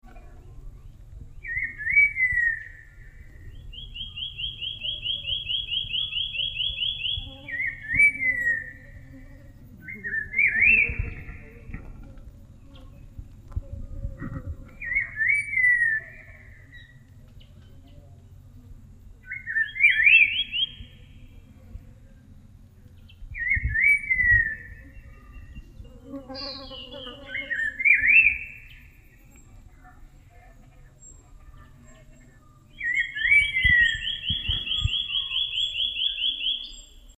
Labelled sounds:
Slate-colored Grosbeak (Saltator grossus)
- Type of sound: song
- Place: Fazenda Fartura, Municipio de Santana do Araguaia, Pará, Brazil
- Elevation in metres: 210
- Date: 2008-05-05 09:12
- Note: after play-back, Terra firme forest